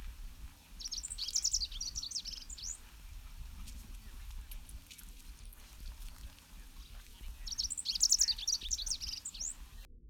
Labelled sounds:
Rufous-crowned Sparrow (Aimophila ruficeps)
- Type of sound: song
- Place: Burbank, Los Angeles County, California, United States
- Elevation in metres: 460
- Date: 2022-04-17 07:30